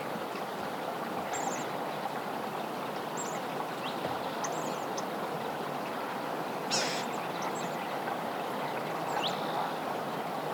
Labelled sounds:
Blue-grey Gnatcatcher (Polioptila caerulea)